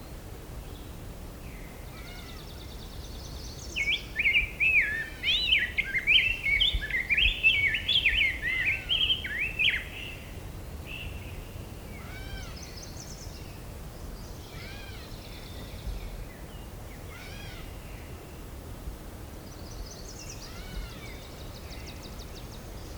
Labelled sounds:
Rose-breasted Grosbeak (Pheucticus ludovicianus)
- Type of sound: song